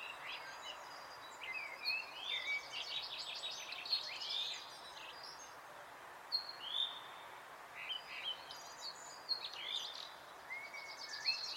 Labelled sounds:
Great Tit (Parus major)